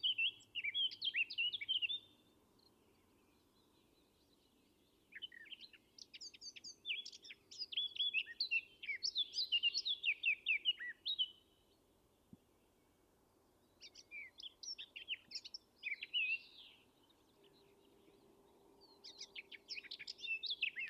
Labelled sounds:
Eurasian Blackcap (Sylvia atricapilla)
- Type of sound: song